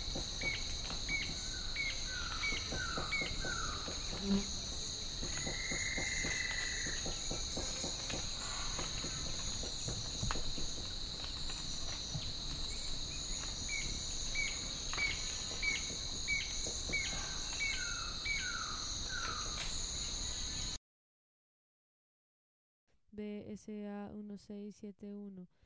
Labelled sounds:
Yellow-throated Antwren (Myrmotherula ambigua)